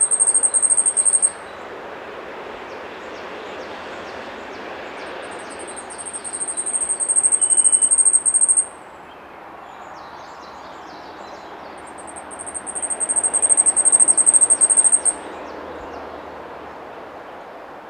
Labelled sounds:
Asian Stubtail (Urosphena squameiceps)
- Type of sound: song